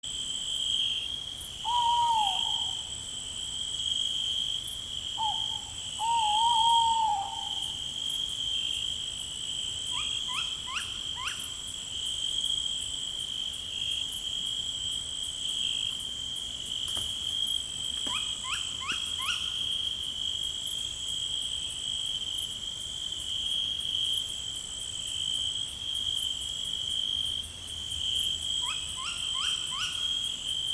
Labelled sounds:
Tawny Owl (Strix aluco)
- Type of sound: call, song
- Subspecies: willkonskii
- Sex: female, male
- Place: Abchasia, Pizunda, Georgia
- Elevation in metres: 80
- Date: 2014-08-20 21:00